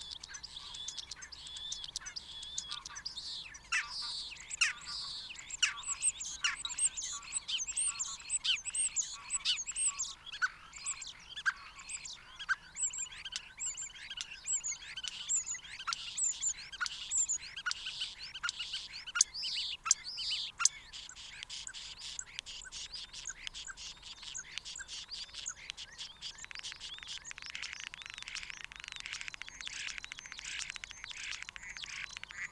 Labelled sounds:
Common Starling (Sturnus vulgaris)
- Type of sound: song